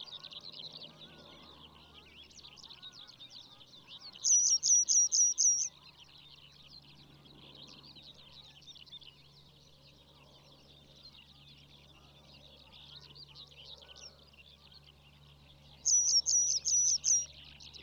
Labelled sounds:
Pallas's Reed Bunting (Emberiza pallasi)
- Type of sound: song